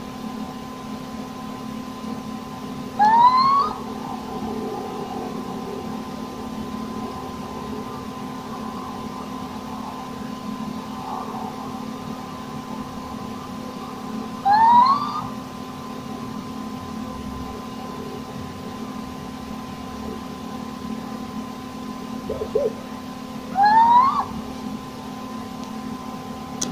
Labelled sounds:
Little Owl (Athene noctua)
- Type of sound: song